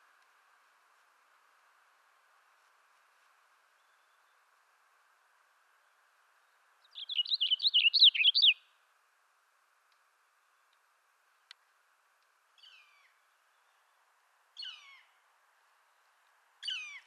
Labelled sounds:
Cassin's Finch (Haemorhous cassinii)
- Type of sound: song